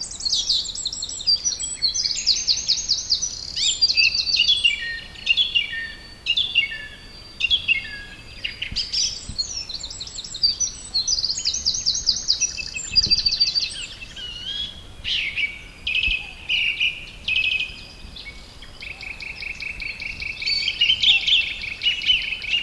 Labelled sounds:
Song Thrush (Turdus philomelos)
- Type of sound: song